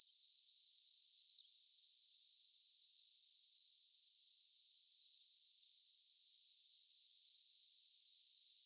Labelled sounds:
Pemba Sunbird (Cinnyris pembae)
- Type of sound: call
- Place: Pemba North, Ngezi Forest edge, Tanzania
- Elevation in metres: 35
- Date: 2021-01-13 09:41